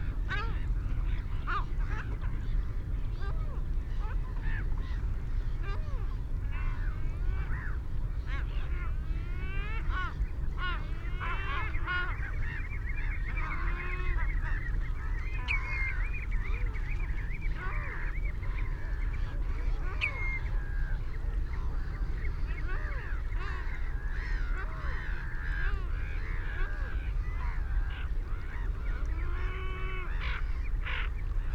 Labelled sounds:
Black-headed Gull (Chroicocephalus ridibundus)